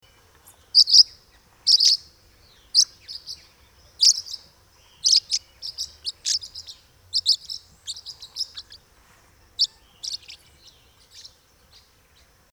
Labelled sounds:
Spectacled Parrotlet (Forpus conspicillatus)
- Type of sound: call
- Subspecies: metae
- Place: San Agustin, Huila, Colombia
- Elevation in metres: 1700
- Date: 2010-06-26 10:30